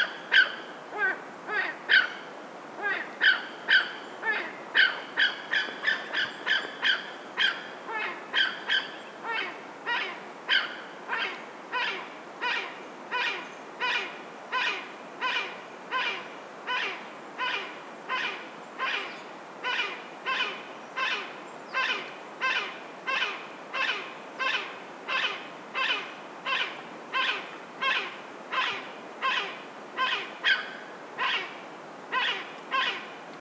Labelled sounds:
Verreaux's Monal-Partridge (Tetraophasis obscurus)
- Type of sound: song